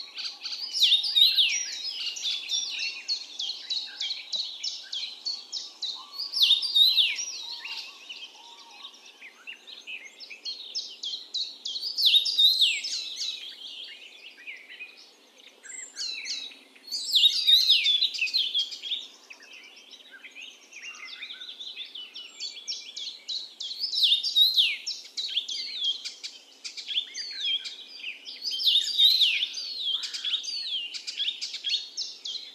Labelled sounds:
Common Rosefinch (Carpodacus erythrinus)
- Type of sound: song